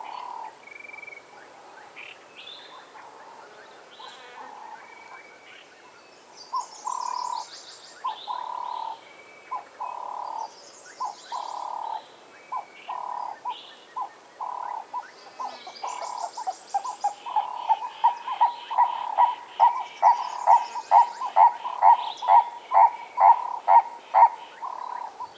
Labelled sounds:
Purple-crested Turaco (Gallirex porphyreolophus)
- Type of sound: song